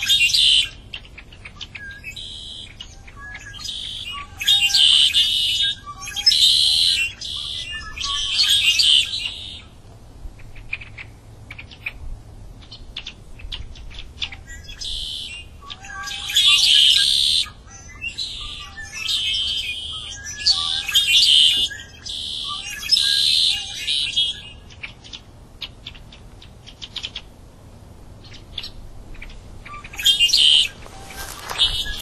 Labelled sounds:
Red-winged Blackbird (Agelaius phoeniceus)